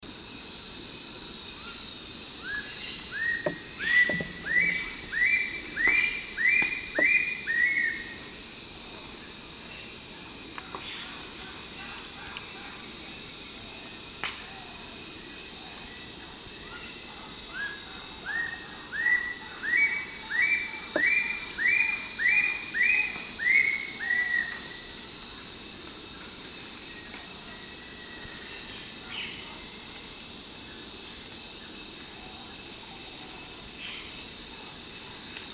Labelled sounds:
White-eyed Attila (Attila bolivianus)
- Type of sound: song
- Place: Reserva Extrativista Alto Juruá. Foz do Breu, Brazil
- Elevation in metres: 240
- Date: 1999-09-12 09:09